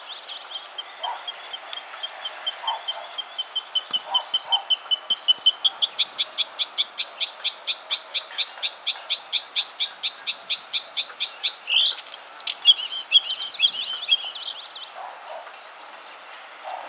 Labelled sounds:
Bluethroat (Luscinia svecica)
- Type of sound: song
- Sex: male
- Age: adult
- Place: Bor, Borskiy Rayon, Nizhegorodskaya oblast', Russian Federation
- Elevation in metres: 70
- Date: 2020-05-05 14:49